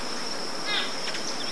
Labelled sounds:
Black-vented Oriole (Icterus wagleri)
- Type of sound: call
- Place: Carretera 16--Km 196, Onavas, Sonora, Mexico
- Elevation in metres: 900
- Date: 2015-08-13 18:00